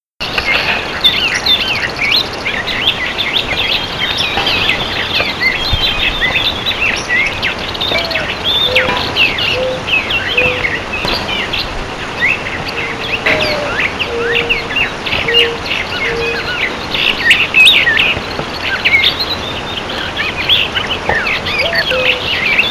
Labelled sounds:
Bendire's Thrasher (Toxostoma bendirei)
- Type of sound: song
- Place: Hidden Cove Petroglyph Park, Holbrook, Navajo County, Arizona, United States
- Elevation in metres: 1500
- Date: 2011-04-16 10:30
- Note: Amplification, low and high-pass filters used in Audacity